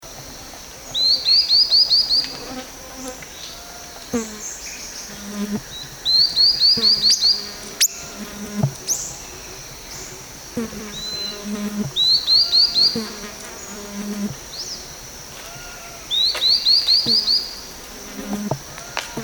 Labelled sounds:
White-lored Tyrannulet (Ornithion inerme)
- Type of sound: call, song
- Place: Manuripi, Departamento de Pando, Bolivia
- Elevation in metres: 260
- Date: 2018-07-25 17:20
- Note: Small green canopy bird, Peter Doesburg advised me that he thought it is White-lored Tyrannulet. We agree with his opinion